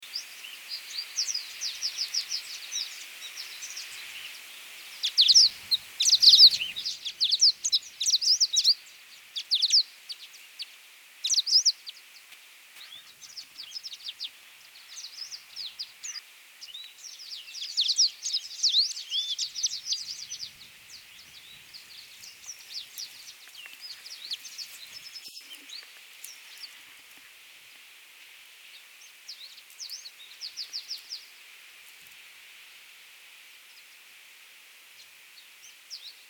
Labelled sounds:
Drakensberg Siskin (Crithagra symonsi)
- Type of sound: song
- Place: Sani Pass road switchbacks, Maloti-Drakensberg Park (near Mkhomazi Wilderness area), East Griqualand, KwaZulu-Natal, South Africa
- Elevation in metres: 2700
- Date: 2019-11-11 10:24